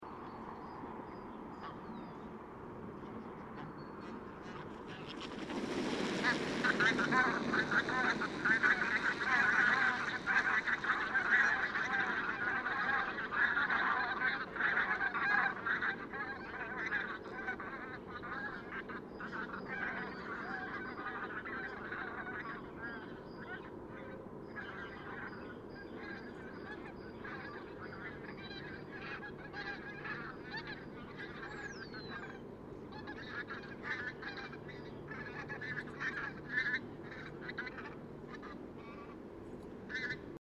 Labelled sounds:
Tundra Bean Goose (Anser serrirostris)
- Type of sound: call, flight call
- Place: Geel, Antwerpen, Vlaanderen, Belgium
- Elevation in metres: 10
- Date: 2020-01-30 13:30
- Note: possible Pink-footed Goose calling but not visible in the photos